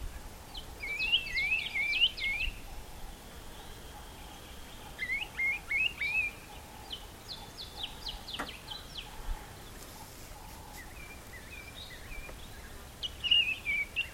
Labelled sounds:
Grey Tit (Melaniparus afer)
- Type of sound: call
- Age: juvenile
- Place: Camdeboo Local Municipality (near Graaff-Reinet), Western District, Eastern Cape, South Africa
- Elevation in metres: 900
- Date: 2020-11-25 07:30
- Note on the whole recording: A good example of how a juvenile bird learns to call/sing